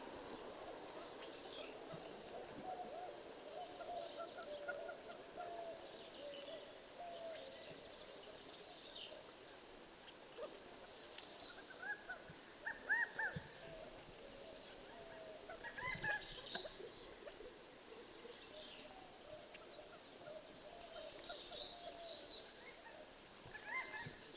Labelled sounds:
California Quail (Callipepla californica)